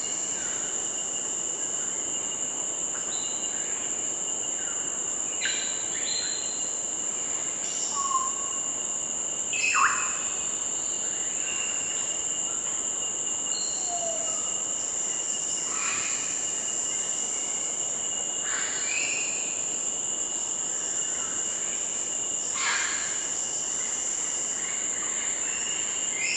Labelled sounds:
Grey Parrot (Psittacus erithacus)
- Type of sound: call